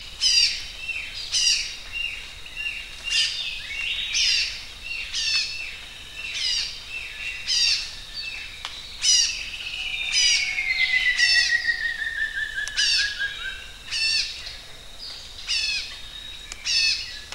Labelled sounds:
Grey Catbird (Dumetella carolinensis)
- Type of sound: call
- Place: Bonampak, Chiapas, Mexico
- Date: 2003-04-11 11:00
- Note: ID certainty 100%. (Archiv. tape 164 side A track 42 seq. A)